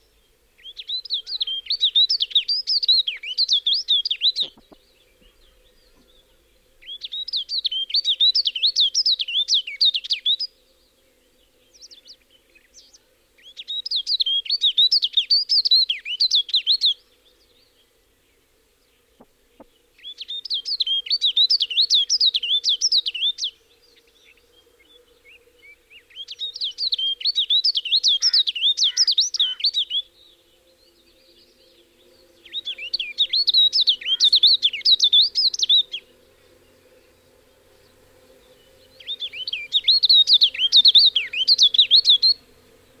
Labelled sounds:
Rufous-vented Grass Babbler (Laticilla burnesii)
- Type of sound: song
- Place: Corbett NP, Uttaranchal, India
- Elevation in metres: 600
- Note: Clear recording, but of unknown origin. Same as previous XCnr